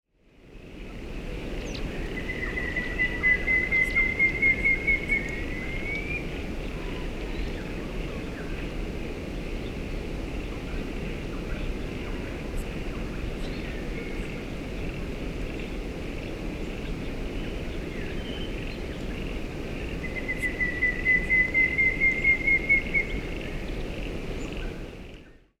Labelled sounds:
Pallid Cuckoo (Cacomantis pallidus)
- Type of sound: song
- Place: Lune River, Huon Valley Council, Tasmania, Australia
- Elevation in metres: 50
- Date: 2020-11-17 17:30